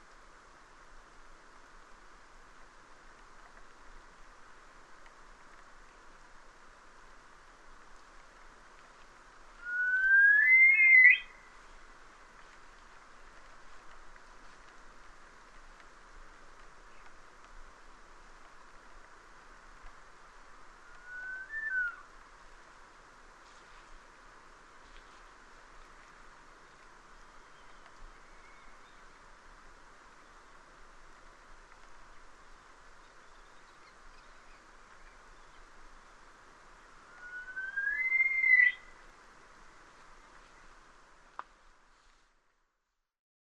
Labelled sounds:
Himalayan Snowcock (Tetraogallus himalayensis)
- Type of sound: song